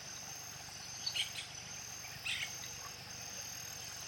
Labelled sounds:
Yellow-rumped Cacique (Cacicus cela)
- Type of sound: song
- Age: adult
- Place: Taquaral de Goiás, Taquaral de Goiás, Goiás, Brazil
- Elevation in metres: 750
- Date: 2022-11-15 8:28
- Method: in the hand